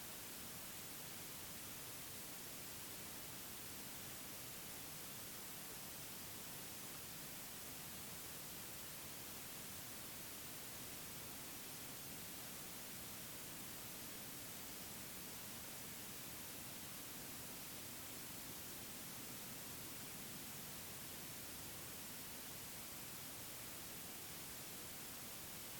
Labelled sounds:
Eurasian Eagle-Owl (Bubo bubo)
- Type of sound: song